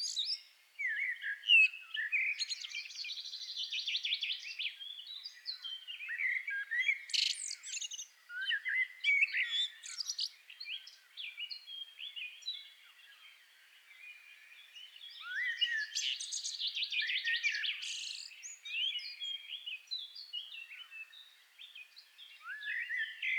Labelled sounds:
Common Blackbird (Turdus merula)
- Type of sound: song